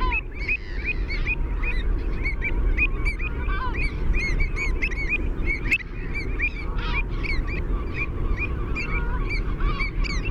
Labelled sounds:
Pied Avocet (Recurvirostra avosetta)
- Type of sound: call